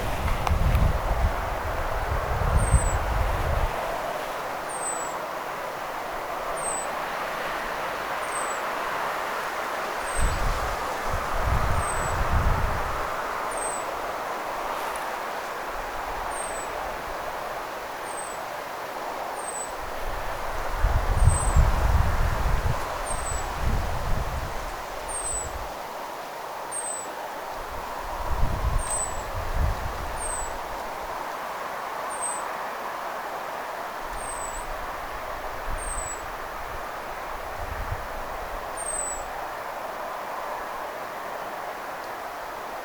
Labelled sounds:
European Robin (Erithacus rubecula)
- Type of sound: call
- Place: Estany de Pujol - PN L'Albufera de Valencia, Valencia, Comunidad Valenciana, Spain
- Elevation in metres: 0
- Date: 2020-12-05 11:11